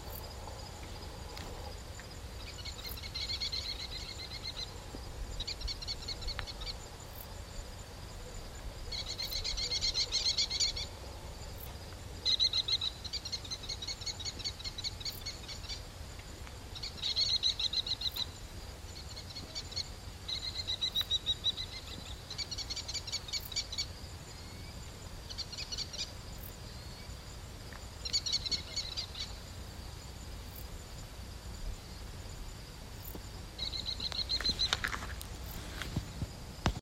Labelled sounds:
American Kestrel (Falco sparverius)
- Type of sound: alarm call